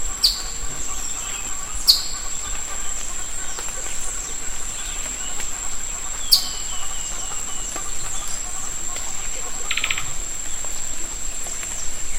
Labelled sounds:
Bay Wren (Cantorchilus nigricapillus)
- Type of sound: song type
- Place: vereda Pajonal, Anorí, Antioquia 1100 song, Colombia
- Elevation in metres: 3
- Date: 2016-04-05 07:00